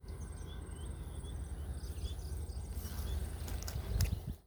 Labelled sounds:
Javan Munia (Lonchura leucogastroides)
- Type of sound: song
- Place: Tugu, Semarang City, Central Java, Indonesia
- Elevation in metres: 0
- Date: 2022-06-03 14:30